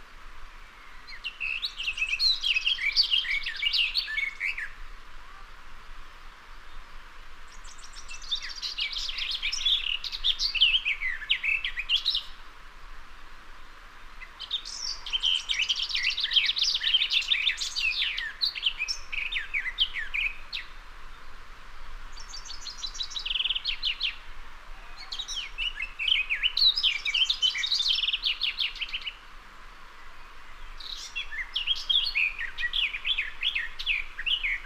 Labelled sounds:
Garden Warbler (Sylvia borin)
- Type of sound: song